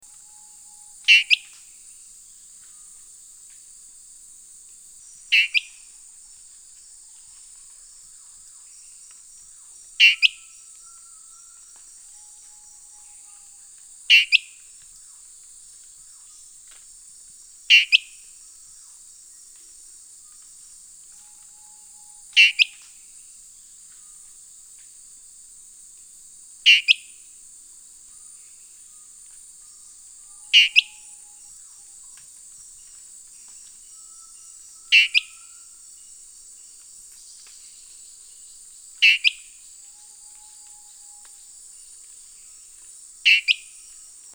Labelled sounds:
Dwarf Tyrant-Manakin (Tyranneutes stolzmanni)
- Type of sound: song
- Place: Yasuní Research Station, Parque Nacional Yasuní, Orellana, Ecuador
- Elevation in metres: 250
- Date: 2011-01-07 17:00